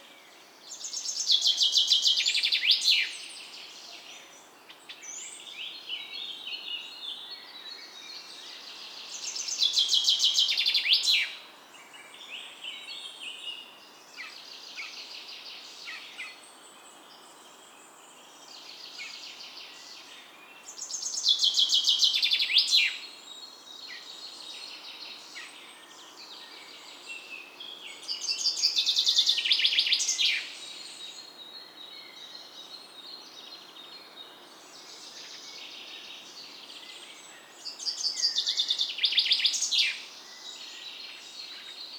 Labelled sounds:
Common Chaffinch (Fringilla coelebs)
- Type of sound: call